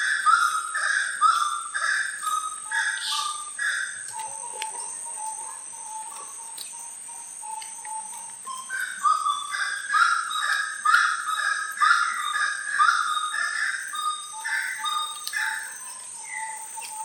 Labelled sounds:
Grey-cowled Wood Rail (Aramides cajaneus)